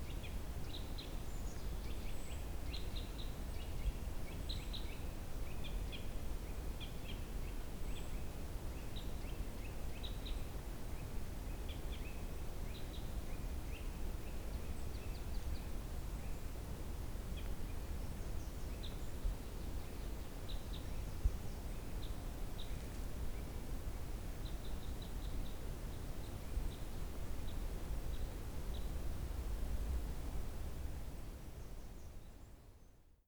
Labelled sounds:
Red Crossbill (Loxia curvirostra)